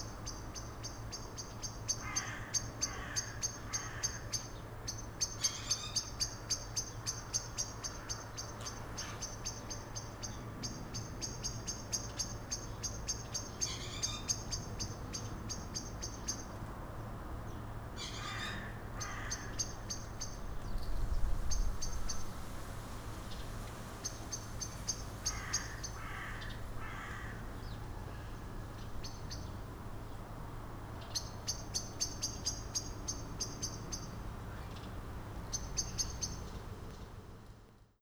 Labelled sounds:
Common Blackbird (Turdus merula)
- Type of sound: alarm call